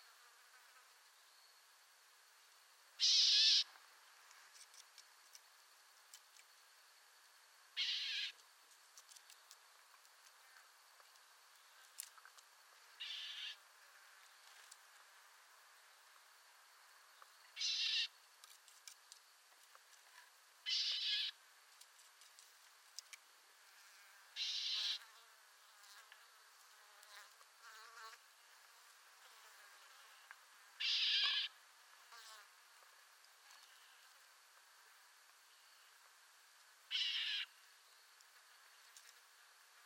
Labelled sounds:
Black-capped Gnatcatcher (Polioptila nigriceps)
- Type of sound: call
- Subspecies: restricta
- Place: Leslie Canyon National Wildlife Refuge, Cochise County, Arizona, United States
- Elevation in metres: 1400
- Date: 2020-10-05 17:40
- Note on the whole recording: extremely quiet calls from a foraging bird from the ground to 2 m up in mesquites and acacias; visually, I thought it was Black-capped, and it sounds somewhat like it, but the calls on the sonagram are rather "unformed," and I wonder if this is a juvenile doing "subcalls" in the sense of subsong